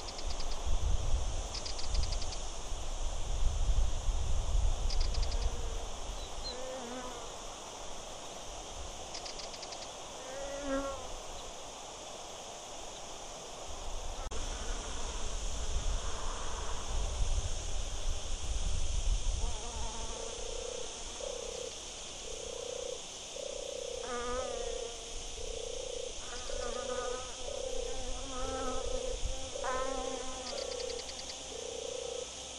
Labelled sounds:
Sardinian Warbler (Curruca melanocephala)
- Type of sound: call